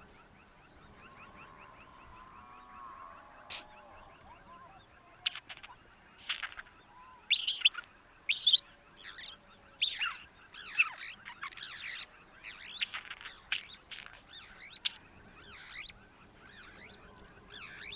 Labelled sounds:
Isabelline Wheatear (Oenanthe isabellina)
- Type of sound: song